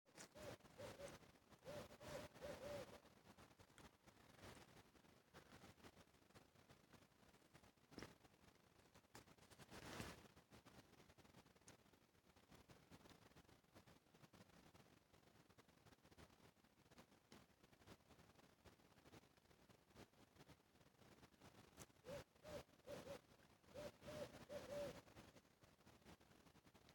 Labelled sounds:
Barred Owl (Strix varia)
- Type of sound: song
- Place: Adirondack Mountains (near Wilmington), Essex County, New York, United States
- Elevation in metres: 300
- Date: 2021-06-30 08:00